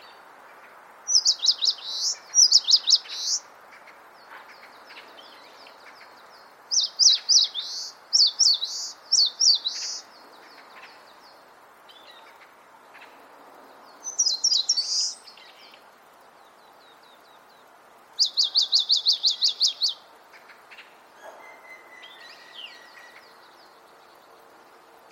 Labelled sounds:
Eastern Crowned Warbler (Phylloscopus coronatus)
- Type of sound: song